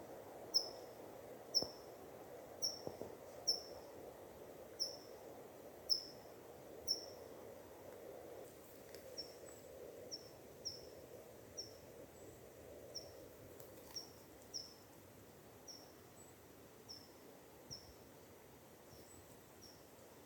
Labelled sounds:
Tree Pipit (Anthus trivialis)
- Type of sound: call
- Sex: male
- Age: adult
- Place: Gmina Kampinos (near Józefów), Warsaw West County, Masovian Voivodeship, Poland
- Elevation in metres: 80
- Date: 2023-07-21 08:30
- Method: in the hand